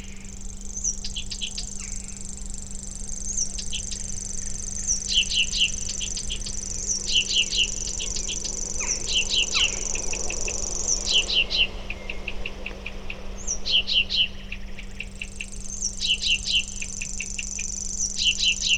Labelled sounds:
Common Grasshopper Warbler (Locustella naevia)
- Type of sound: song